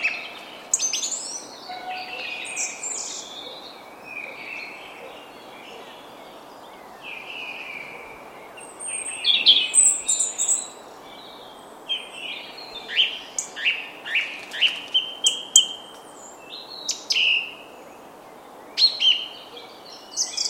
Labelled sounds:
Song Thrush (Turdus philomelos)
- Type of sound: song